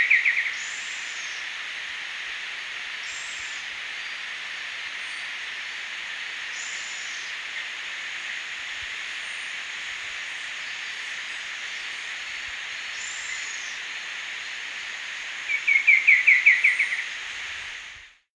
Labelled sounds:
Bicolored Antvireo (Dysithamnus occidentalis)
- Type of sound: song